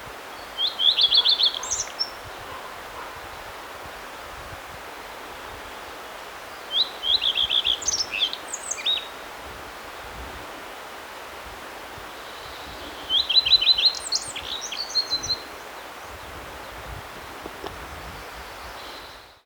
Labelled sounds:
Common Redstart (Phoenicurus phoenicurus)
- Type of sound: song